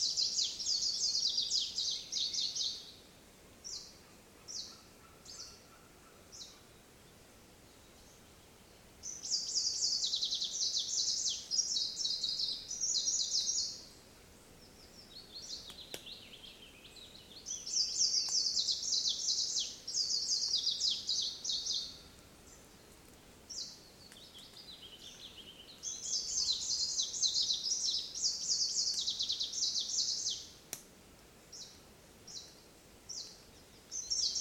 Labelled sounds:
Greenish Warbler (Phylloscopus trochiloides)
- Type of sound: song